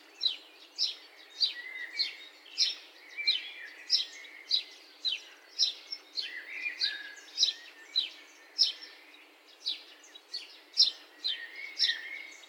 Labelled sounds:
House Sparrow (Passer domesticus)